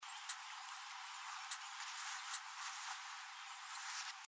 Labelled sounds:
Lacrimose Mountain Tanager (Anisognathus lacrymosus)
- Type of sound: call
- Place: El Portico, Entrada al Caquetá., Colombia
- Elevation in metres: 2300
- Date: 2021-04-21 07:30